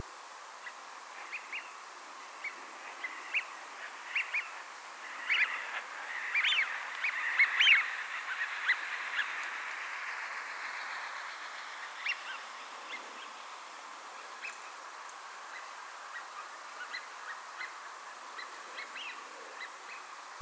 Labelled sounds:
Eurasian Wigeon (Mareca penelope)
- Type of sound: flight call
- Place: Maarn, Utrechtse Heuvelrug, Utrecht, Netherlands
- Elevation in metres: 10
- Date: 2019-04-17 00:30